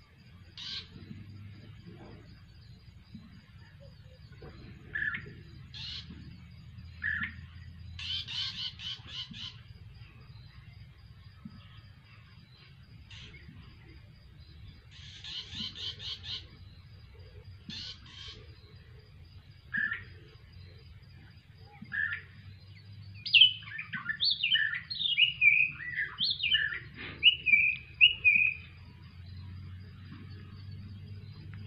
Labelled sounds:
Spotted Palm Thrush (Cichladusa guttata)